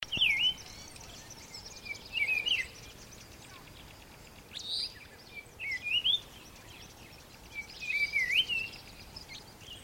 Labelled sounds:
Cape Robin-Chat (Cossypha caffra)
- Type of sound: song
- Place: Rift Valley Resort, Lake Naivasha, Kenya
- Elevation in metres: 2100
- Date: 2014-12-09 08:00